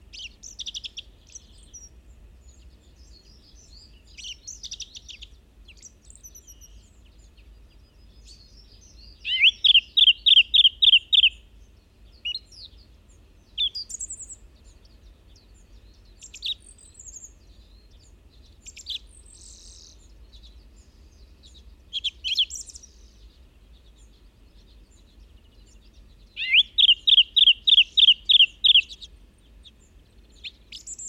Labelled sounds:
Song Thrush (Turdus philomelos)
- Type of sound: song